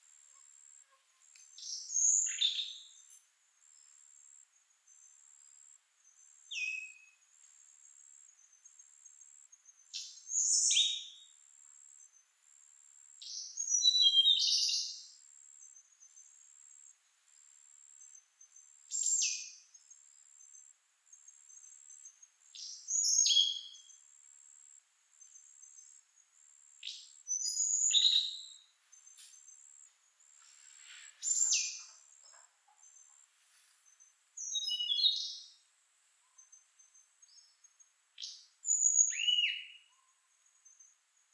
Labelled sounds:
Hill Blue Flycatcher (Cyornis whitei)
- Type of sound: song